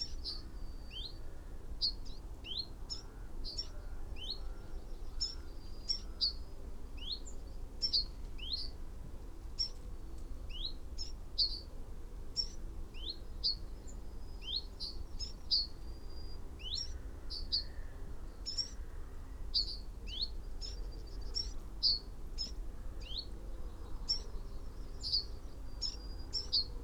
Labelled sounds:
Common Chiffchaff (Phylloscopus collybita)